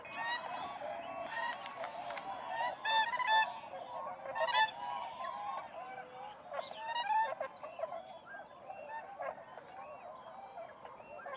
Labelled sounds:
Siberian Crane (Leucogeranus leucogeranus)
- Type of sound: call, song
- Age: adult
- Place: Wuxing Farm, Nanchang, Jiangxi, China
- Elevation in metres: 20
- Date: 2023-12-14 10:16
- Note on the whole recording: 起舞